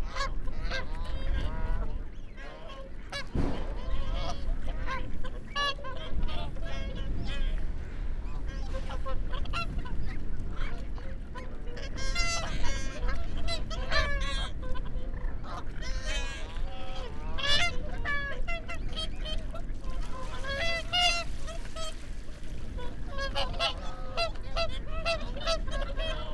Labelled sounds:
Whooper Swan (Cygnus cygnus)